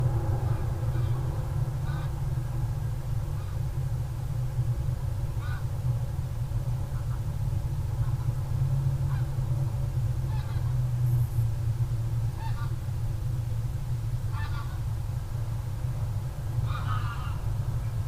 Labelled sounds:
Greylag Goose (Anser anser)
- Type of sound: flight call
- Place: Roosendaal, Roosendaal, Noord-Brabant, Netherlands
- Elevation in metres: 10
- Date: 2020-11-15 07:32